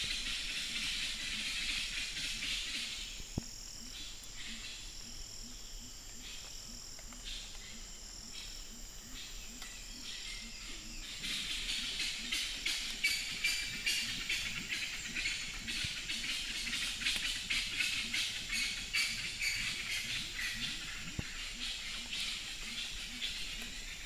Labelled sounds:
Grey-winged Trumpeter (Psophia crepitans)
- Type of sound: call, song
- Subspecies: crepitans
- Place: Yaoni, Cacao, French Guiana
- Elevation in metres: 40
- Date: 2021-04-14 06:30
- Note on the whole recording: At least 10 individuals. Vocalizations related to breeding period